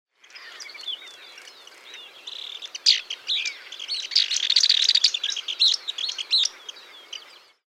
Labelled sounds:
Tufted Tit-Tyrant (Anairetes parulus)
- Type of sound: call
- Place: Laguna Sofia, Puerto Natales, XII Región, Chile
- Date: 2018-12-13 06:30
- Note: Interaction calls. ID certainty 90%